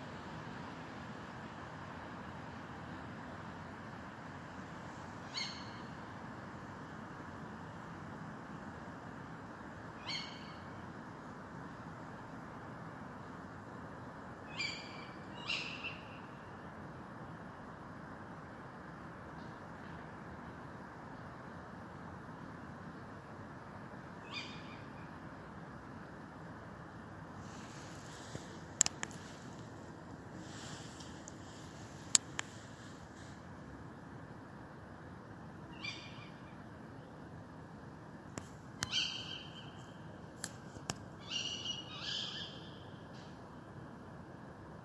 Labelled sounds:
Tawny Owl (Strix aluco)